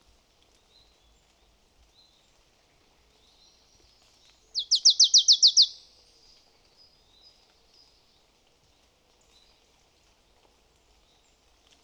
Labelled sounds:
Marsh Tit (Poecile palustris)
- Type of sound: song